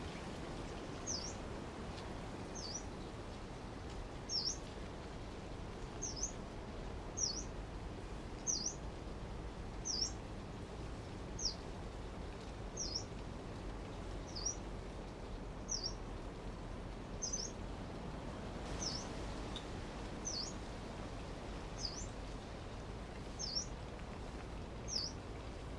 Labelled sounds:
Yellow-browed Warbler (Phylloscopus inornatus)
- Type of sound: call
- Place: St Mary's (near Old Town), Isles of Scilly, England, United Kingdom
- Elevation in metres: 10
- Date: 2020-10-29 13:10
- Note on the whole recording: - Noise reduction filter added through Audacity. - Bird was in tops of Sallows feeding and calling - Overcast and 35mph WSW wind